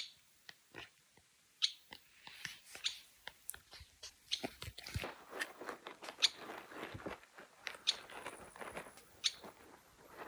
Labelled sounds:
African Goshawk (Accipiter tachiro)
- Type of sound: call
- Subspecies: tachiro
- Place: San Sebastian, Vilanculos, Inhambane, Mozambique
- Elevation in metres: 20
- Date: 2021-05-17 09:40